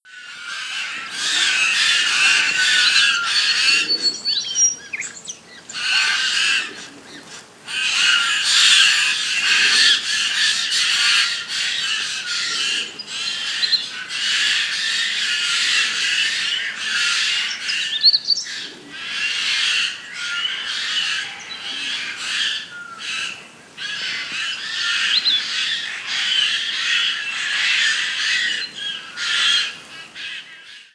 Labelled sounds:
White-winged Chough (Corcorax melanorhamphos)
- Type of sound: alarm call, call
- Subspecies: melanorhamphos
- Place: Gobarralong, New South Wales, Australia
- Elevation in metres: 300
- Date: 2014-11-05 11:00